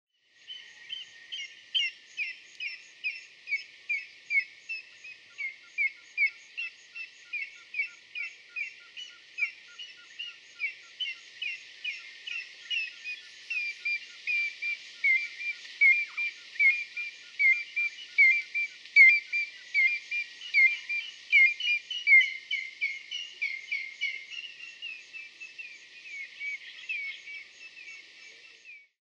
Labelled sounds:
African Grey Hornbill (Lophoceros nasutus)
- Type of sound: call
- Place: Brufut, Kombo North, West Coast Region, Gambia
- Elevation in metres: 10
- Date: 2018-06-18 09:30